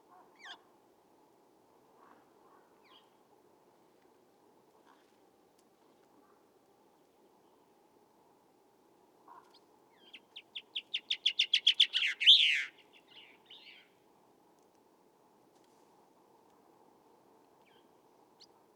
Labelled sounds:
Tenerife Blue Chaffinch (Fringilla teydea)